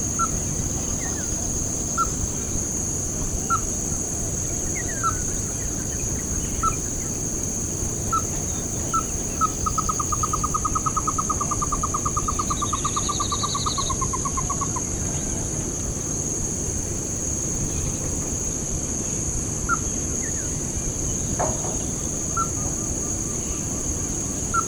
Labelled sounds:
Ruddy-breasted Crake (Zapornia fusca)
- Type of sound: call